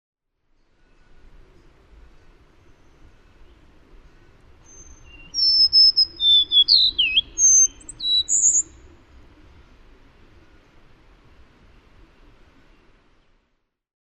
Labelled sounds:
Scrubtit (Acanthornis magna)
- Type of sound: song
- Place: Waterfall Creek State Reserve, Bruny, Tasmania, Australia
- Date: 2023-10-31 09:00